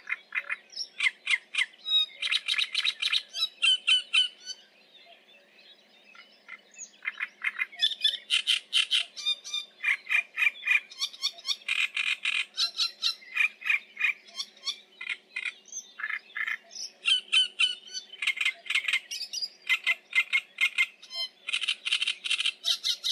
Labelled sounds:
Great Reed Warbler (Acrocephalus arundinaceus)
- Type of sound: song